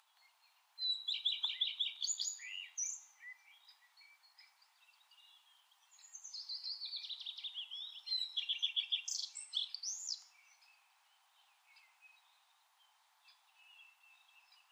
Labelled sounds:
Common Redstart (Phoenicurus phoenicurus)
- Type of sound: song
- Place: Oder-Spree (near Spreenhagen), Brandenburg, Germany
- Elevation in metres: 40
- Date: 2020-05-03 05:59